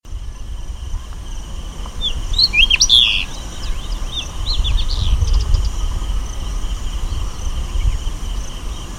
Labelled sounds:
Pied Bush Chat (Saxicola caprata)
- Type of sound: song
- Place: Manipal, India
- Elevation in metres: 100
- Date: 2012-10-10 06:30